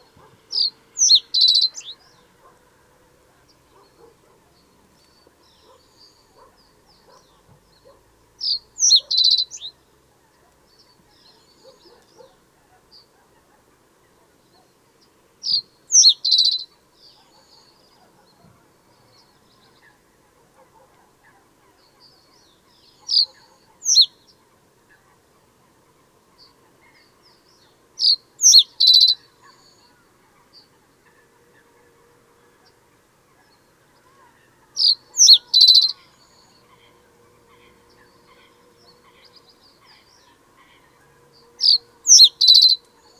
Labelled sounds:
Common Reed Bunting (Emberiza schoeniclus)
- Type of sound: song